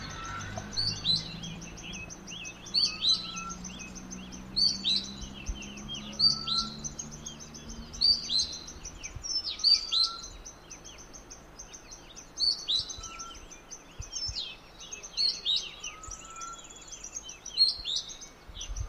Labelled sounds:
Hodgson's Hawk-Cuckoo (Hierococcyx nisicolor)
- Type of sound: song
- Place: Yongkola, Bhutan
- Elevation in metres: 1900
- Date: 2014-04-12 12:00